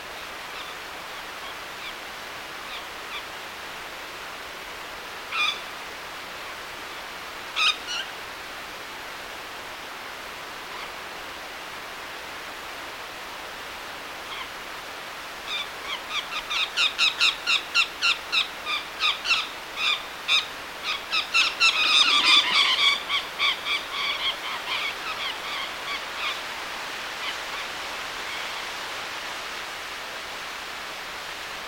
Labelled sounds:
Fuertes's Parrot (Hapalopsittaca fuertesi)
- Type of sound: flight call